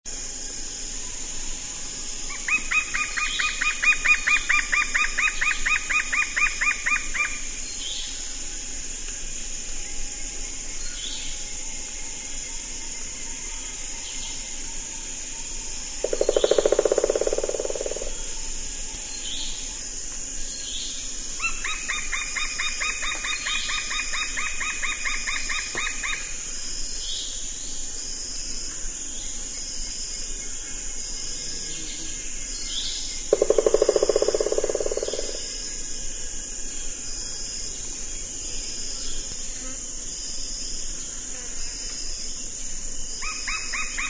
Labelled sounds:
White-bellied Woodpecker (Dryocopus javensis)
- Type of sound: drum, calls
- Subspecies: javensis
- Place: Batudaya, West Kalimantan, Borneo, Indonesia
- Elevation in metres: 60
- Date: 1999-11-14